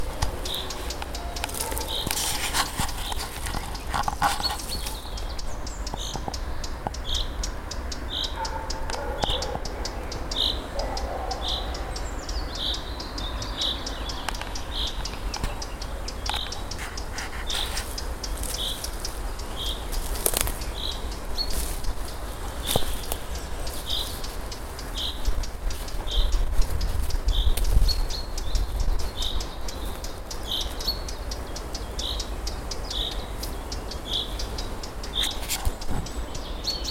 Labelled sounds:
Eurasian Blackcap (Sylvia atricapilla)
- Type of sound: alarm call, call
- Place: Verkių seniūnija (near Vilnius), Vilniaus miesto savivaldybė, Vilnius County, Lithuania
- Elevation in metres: 130
- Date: 2014-06-15 16:21
- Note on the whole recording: Bosque de coniferas, con otras especies mezcladas, particularmente en el sotobosque. Background Fringilla coelebs and Parus major. I thought of a squirrel, but could not see it and then something flew (maybe a Jay?) and did not listen any more this call. Identified as Sylvia atricapilla by Sonnenburg, which I agree